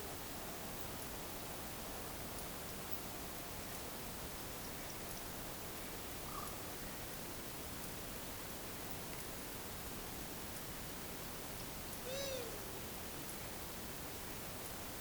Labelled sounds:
Long-eared Owl (Asio otus)
- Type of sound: song